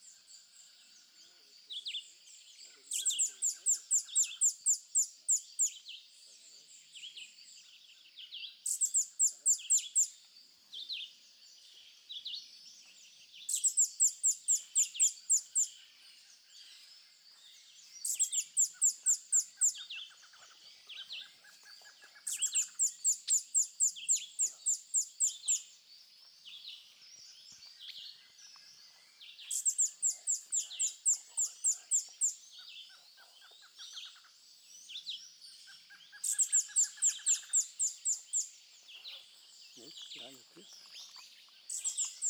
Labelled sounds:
White-chinned Sapphire (Chlorestes cyanus)
- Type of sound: song